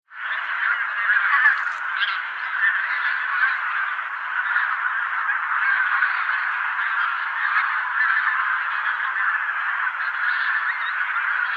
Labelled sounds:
Taiga Bean Goose (Anser fabalis)
- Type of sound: call
- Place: Fochteloerveen, Friesland, Netherlands
- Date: 2008-02-08 13:40
- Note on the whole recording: Large group. Either this species or Tundra Bean Goose. The identification at that time was based purely on the main features of the group: birds with long bills and a lot of yellow. No identification of an individual bird to check if it had all 'needed' features to be accepted as a 'pure representative' of this taxon